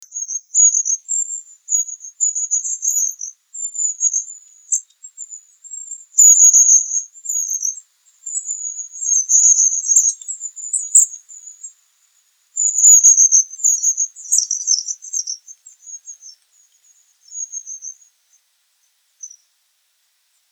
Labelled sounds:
Long-tailed Tit (Aegithalos caudatus)
- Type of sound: call
- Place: Høsbjør, Ringsaker, County of Hedmark, Norway
- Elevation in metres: 150
- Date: 2017-09-21 07:40